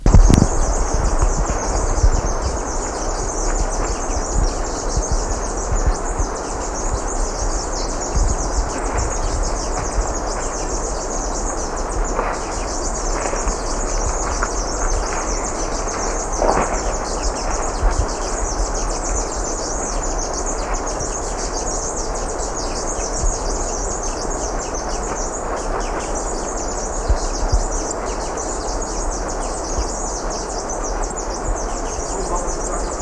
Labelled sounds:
Tyrian Metaltail (Metallura tyrianthina)
- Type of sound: song?
- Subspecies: quitensis
- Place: Ecuador Yanacocha Reserve, Pichincha, Ecuador
- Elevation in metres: 3500
- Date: 1996-11-10